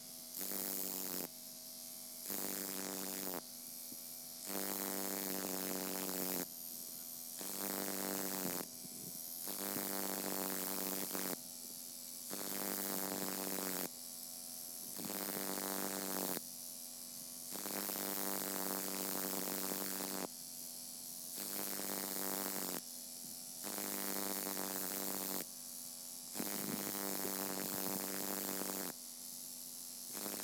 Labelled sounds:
Roesel’s Bush-cricket (Roeseliana roeselii)
- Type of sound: calling song